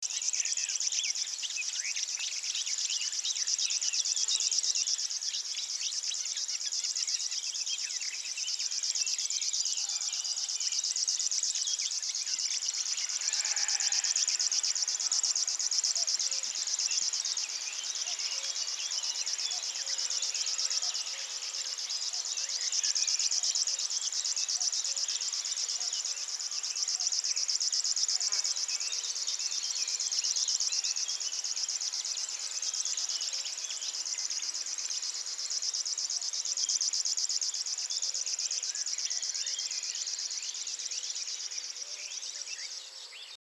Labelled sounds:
River Warbler (Locustella fluviatilis)
- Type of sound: song
- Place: Peine (near Edemissen), Niedersachsen, Germany
- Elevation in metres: 60
- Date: 2019-05-28 09:01
- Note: sings since our arriving in this NSG about 7:00, very near the villages end (Kielende) and in front of a sheeps willow, but very hided